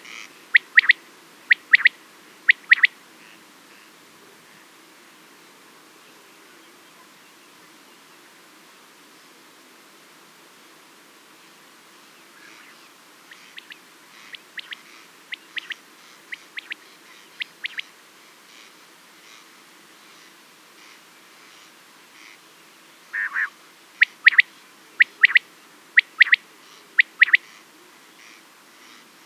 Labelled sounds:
Common Quail (Coturnix coturnix)
- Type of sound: song